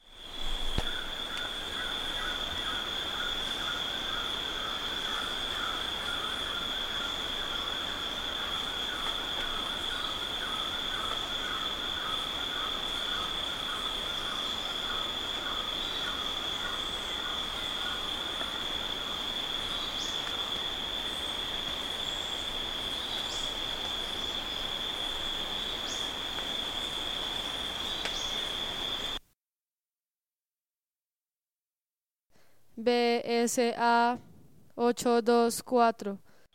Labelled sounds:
Gorgeted Wood Quail (Odontophorus strophium)
- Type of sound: song
- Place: PNN Alto Guanentá-Reserva Cachalú, Encino, Santander, Colombia
- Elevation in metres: 2000